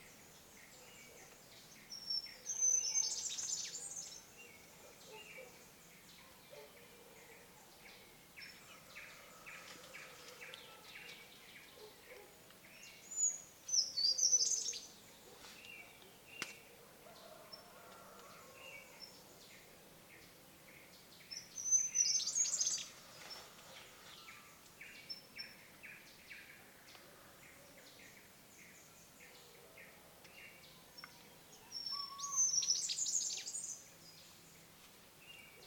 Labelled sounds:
Bluish Flowerpiercer (Diglossa caerulescens)
- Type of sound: song
- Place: Gachantivá, Boyacá, Colombia
- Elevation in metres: 2500
- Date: 2019-08-01 06:10